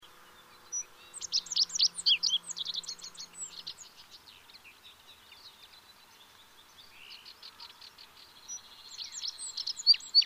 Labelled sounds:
Rock Bunting (Emberiza cia)
- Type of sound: song
- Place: Serra de Rubió, Spain
- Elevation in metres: 800
- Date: 2016-06-30 09:14